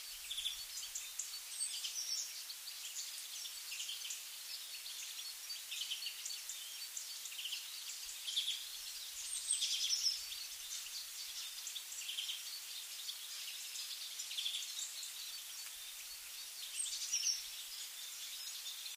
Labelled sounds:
European Greenfinch (Chloris chloris)
- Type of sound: call